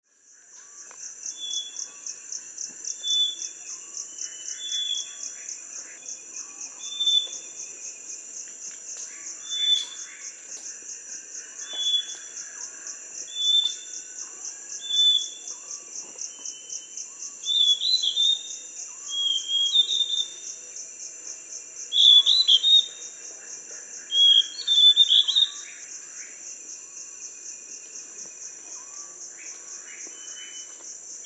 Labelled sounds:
Forest Robin (Stiphrornis erythrothorax)
- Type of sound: song
- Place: Ankasa NR, Ghana
- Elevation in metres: 100
- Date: 2017-11-08 07:57